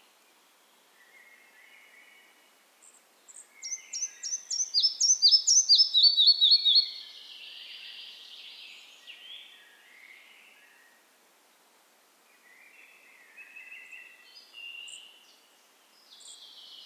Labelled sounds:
Red-breasted Flycatcher (Ficedula parva)
- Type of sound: song